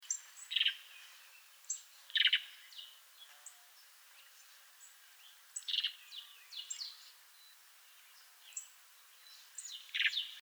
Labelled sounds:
Grey Thrasher (Toxostoma cinereum)
- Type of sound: call
- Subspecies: cinereum
- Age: adult
- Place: San Zacarias, S of San Ignacio, Baja California Sur, Mexico
- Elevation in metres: 100
- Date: 2021-04-24 10:44